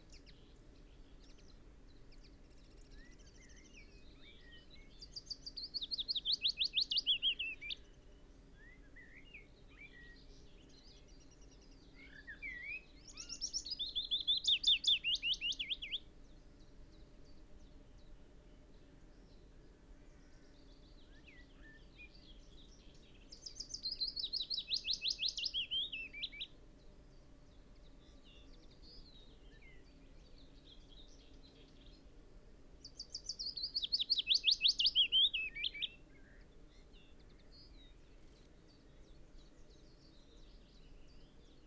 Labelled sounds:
Willow Warbler (Phylloscopus trochilus)
- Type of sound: song